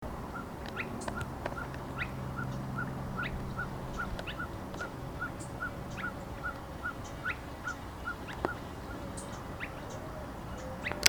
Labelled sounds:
Swainson's Thrush (Catharus ustulatus)
- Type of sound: call
- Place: El Tizatillo, near Tegucigalpa, Honduras
- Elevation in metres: 1300
- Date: 2017-11-12 09:00